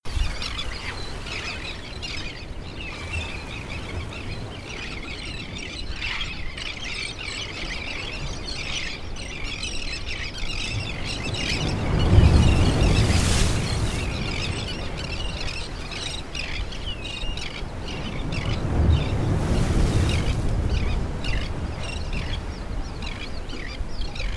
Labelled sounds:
Elegant Tern (Thalasseus elegans)
- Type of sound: call, flight call
- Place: Half Moon Bay, San Mateo County, California, United States
- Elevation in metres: 0
- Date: 2016-08-12 08:00